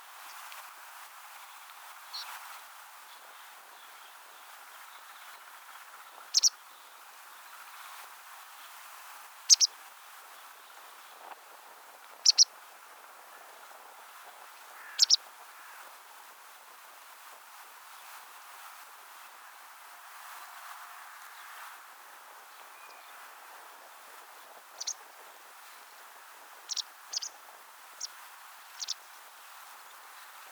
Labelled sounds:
White Wagtail (Motacilla alba)
- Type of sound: call
- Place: Gemeinde Koblach (near Koblach), Feldkirch, Vorarlberg, Austria
- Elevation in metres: 420
- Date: 2021-03-20 09:15
- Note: from recording "Misthaufen - eisiger und windiger Morgen", Reed Bunting (Emberiza schoeniclus) at the beginning 1x